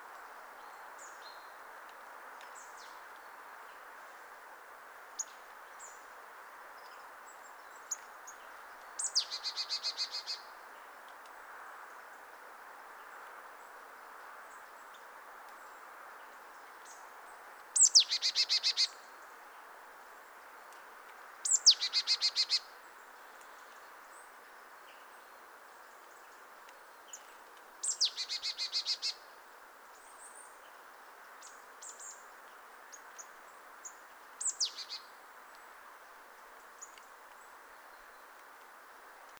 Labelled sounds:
Marsh Tit (Poecile palustris)
- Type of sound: call